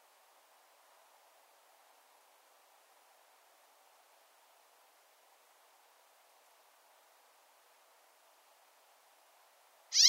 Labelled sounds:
Icterine Warbler (Hippolais icterina)
- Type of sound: song